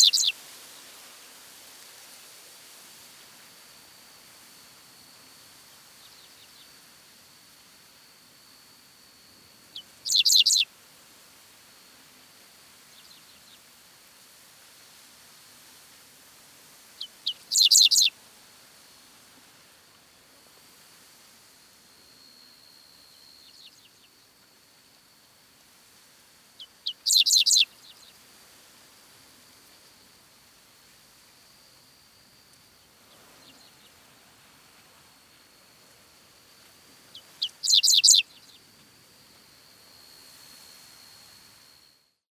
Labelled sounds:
Dickcissel (Spiza americana)
- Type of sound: song